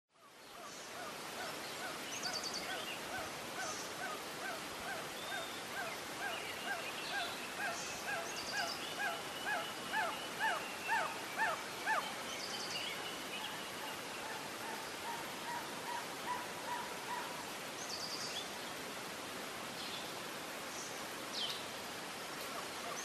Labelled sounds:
Ecuadorian Trogon (Trogon mesurus)
- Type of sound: song
- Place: Reserva Natural La Ceiba (Zapotillo - Loja) Chaquiro, Ecuador
- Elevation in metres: 240
- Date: 2015-02-26 08:30